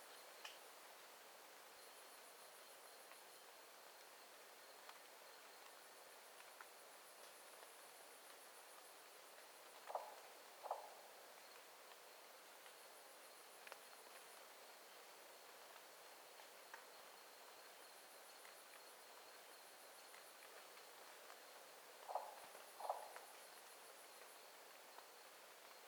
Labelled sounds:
Cinnabar Boobook (Ninox ios)
- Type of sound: song